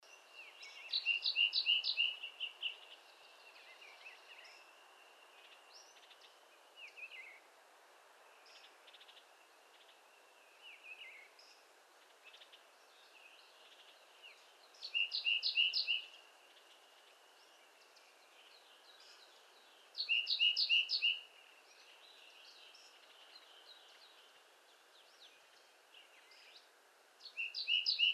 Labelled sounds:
Olive Warbler (Peucedramus taeniatus)
- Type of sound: song
- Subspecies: arizonae
- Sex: male
- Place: Mesa El Campanero, Yécora, Sonora, Mexico
- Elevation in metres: 2100
- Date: 2018-05-16 06:37
- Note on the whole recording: adult male; apparently two birds, one in the background?; adult male individual no 2 recorded on this date (no 1 XC451116)